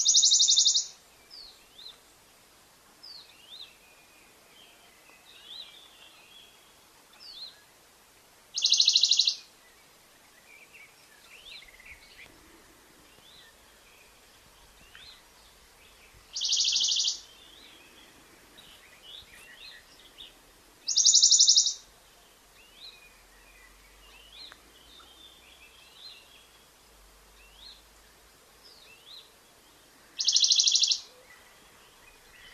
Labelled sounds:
Western Bonelli's Warbler (Phylloscopus bonelli)
- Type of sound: song